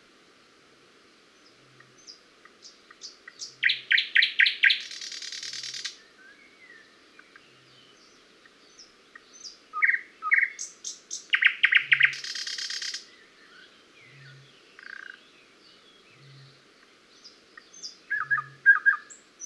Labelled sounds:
Thrush Nightingale (Luscinia luscinia)
- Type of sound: song